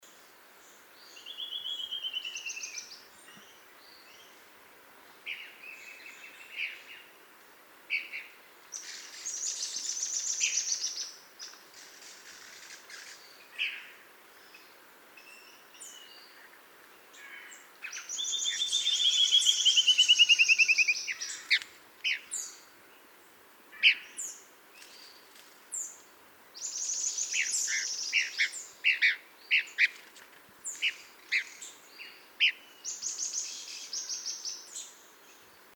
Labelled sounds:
Rufous-backed Antvireo (Dysithamnus xanthopterus)
- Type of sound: call, song
- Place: Itatiaia National Park. Agulhas Negras road, Brazil
- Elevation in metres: 2100
- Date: 2004-07-04 06:52
- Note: montane forest - I think the 'churr' notes are all by the antvireos but am not 100% certain